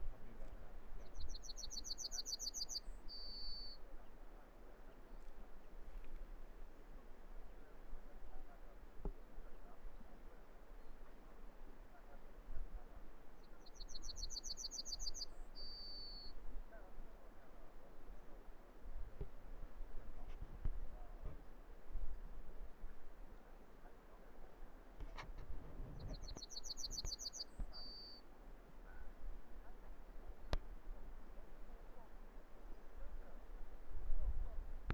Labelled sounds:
Yellowhammer (Emberiza citrinella)
- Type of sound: song